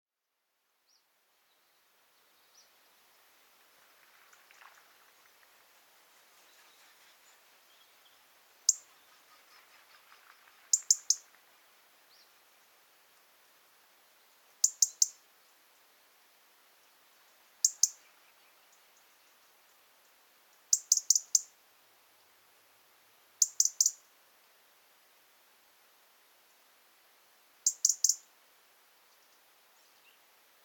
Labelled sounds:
European Robin (Erithacus rubecula)
- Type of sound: call
- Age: adult
- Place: Valle del Guadiato (near Villaviciosa de Córdoba), Córdoba, Andalucía, Spain
- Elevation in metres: 320
- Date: 2023-11-21
- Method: in the hand